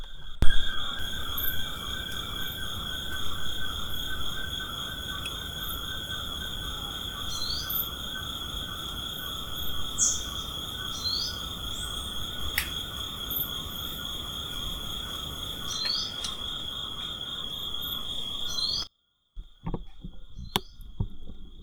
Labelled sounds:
Gorgeted Wood Quail (Odontophorus strophium)
- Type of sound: song
- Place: Finca la Ermita, estribación del cerro Espejuelo, en la vereda Naranjal, Coromoro, Santander, Colombia
- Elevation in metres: 2200
- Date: 2021-05-22 06:30
- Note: La grabación fue modificada en cuanto a limpieza del ruido de fondo, la grabadora se situó a la altura del suelo y se escuchaba a la lejanía